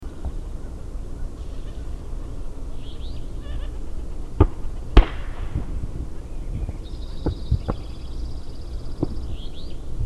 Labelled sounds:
Greater Scaup (Aythya marila)
- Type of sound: call
- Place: Wood Buffalo (near Fort McMurray), Division No. 16, Alberta, Canada
- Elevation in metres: 260
- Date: 2013-06-03 05:00